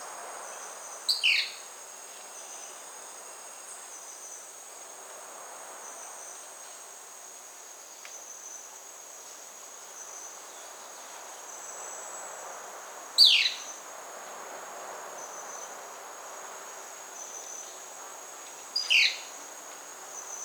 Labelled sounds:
Golden-collared Manakin (Manacus vitellinus)
- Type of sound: call